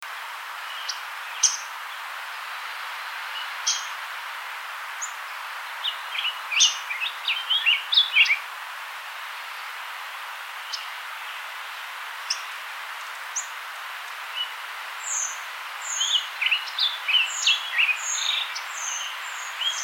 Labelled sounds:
Black-headed Grosbeak (Pheucticus melanocephalus)
- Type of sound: song
- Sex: male
- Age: adult
- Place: 2310 North Wygant Street, North Portland, Multnomah County, Oregon, United States
- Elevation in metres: 60
- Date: 2019-05-02 08:06